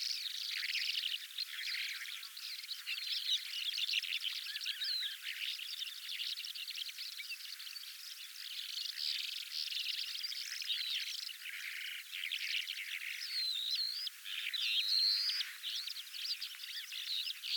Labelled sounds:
Calandra Lark (Melanocorypha calandra)